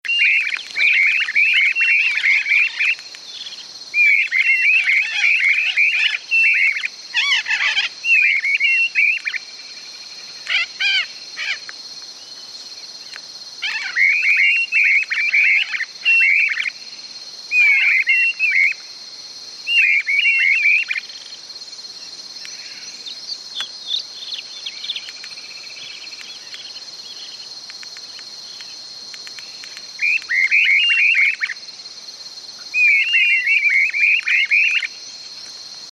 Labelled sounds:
Streamer-tailed Tyrant (Gubernetes yetapa)
- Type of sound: song
- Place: Viçosa, Minas Gerais, Brazil
- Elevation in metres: 800
- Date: 2013-04-27 08:30
- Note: With display